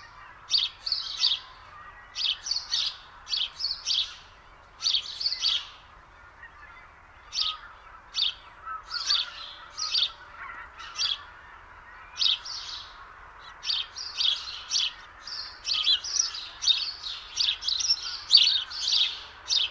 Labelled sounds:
House Sparrow (Passer domesticus)